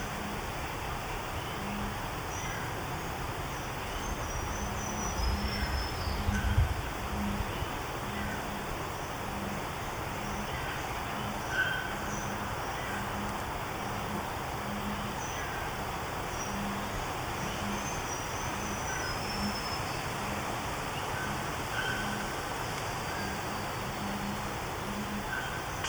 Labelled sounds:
Red-ruffed Fruitcrow (Pyroderus scutatus)
- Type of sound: call